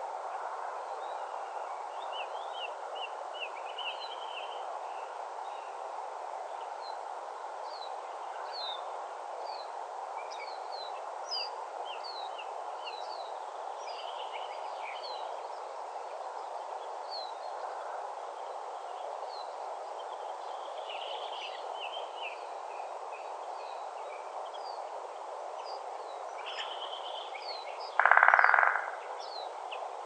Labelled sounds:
Great Spotted Woodpecker (Dendrocopos major)